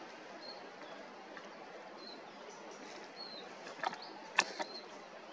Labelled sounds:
Common Chiffchaff (Phylloscopus collybita)
- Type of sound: call
- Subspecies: tristis
- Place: Fisterra, A Coruña, Galicia, Spain
- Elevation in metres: 20
- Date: 2021-12-17 14:00